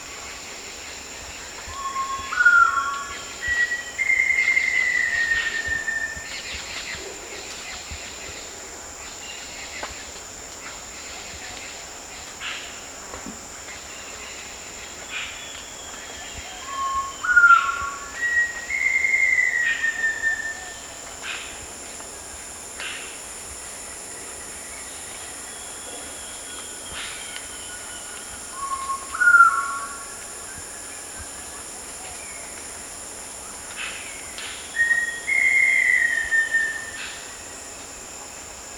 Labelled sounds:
Elusive Antpitta (Grallaria eludens)
- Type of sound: song